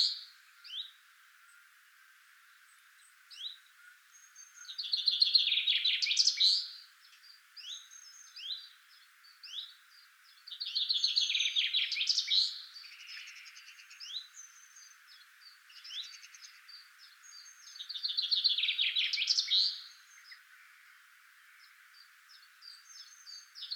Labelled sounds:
Common Chaffinch (Fringilla coelebs)
- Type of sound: song